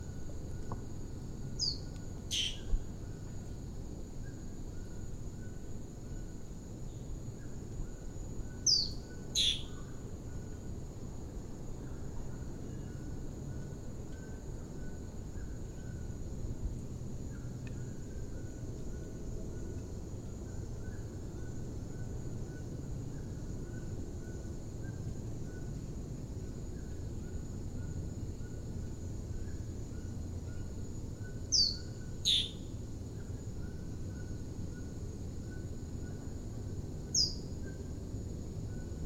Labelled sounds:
Red-headed Manakin (Ceratopipra rubrocapilla)
- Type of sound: call, song
- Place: Tapirapé Aquirí National Forest, Brazil
- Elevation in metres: 220
- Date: 2021-08-04 07:30